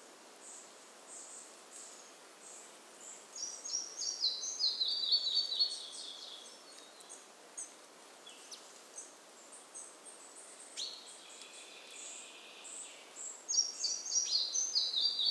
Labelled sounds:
Red-breasted Flycatcher (Ficedula parva)
- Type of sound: song